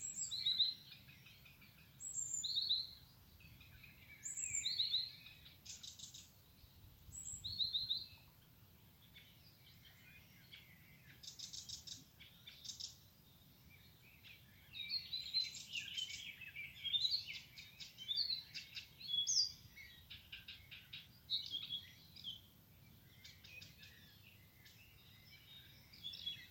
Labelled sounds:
Blyth's Reed Warbler (Acrocephalus dumetorum)
- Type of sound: song